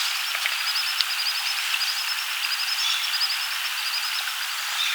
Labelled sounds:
Common Sandpiper (Actitis hypoleucos)
- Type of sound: nocturnal flight call
- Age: adult
- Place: Priokskiy (near Nizhnij Novgorod), Nizhny Novgorod Urban Okrug, Nizhegorodskaya oblast', Russian Federation
- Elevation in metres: 150
- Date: 2020-05-09 21:44